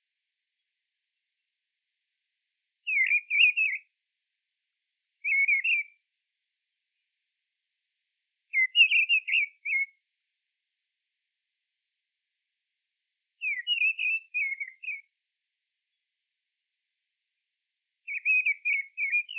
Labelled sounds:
Mistle Thrush (Turdus viscivorus)
- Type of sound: song